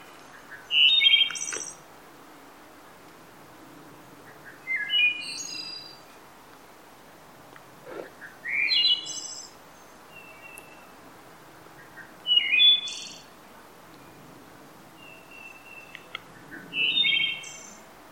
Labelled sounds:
Wood Thrush (Hylocichla mustelina)
- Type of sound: song
- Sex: male
- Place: Burrillville, Providence County, Rhode Island, United States
- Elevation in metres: 170
- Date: 2015-05-07 18:30
- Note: Recorded with Canon EOS Rebel T3i built-in mic. Filtered for noise and slightly amplified with Audacity. Habitat: Secondary mixed forest, heavy mountain laurel undergrowth. Singing constantly. Conditions: Sunny evening, mild wind from S but not felt well in the forest